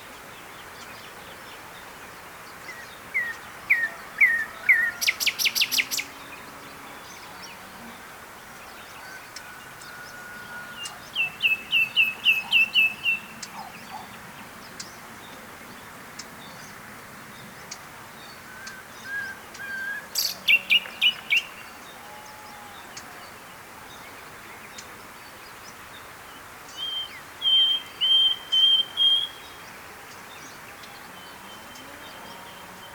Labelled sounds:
Common Nightingale (Luscinia megarhynchos)